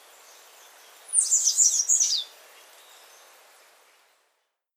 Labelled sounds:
Black-faced Grassquit (Melanospiza bicolor)
- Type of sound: song
- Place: Mana Dulce, Cundinamarca, Colombia
- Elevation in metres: 380
- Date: 2018-07-23 10:00